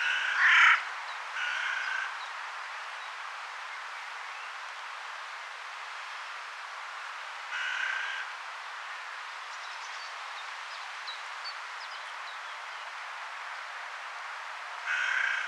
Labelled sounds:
Carrion Crow (Corvus corone)
- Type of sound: call